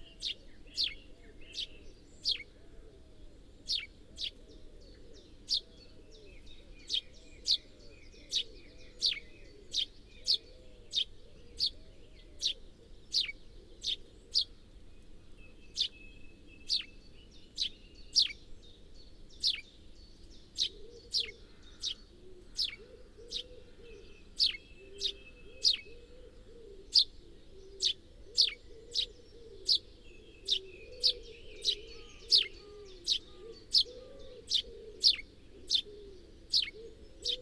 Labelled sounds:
Eurasian Tree Sparrow (Passer montanus)
- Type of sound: call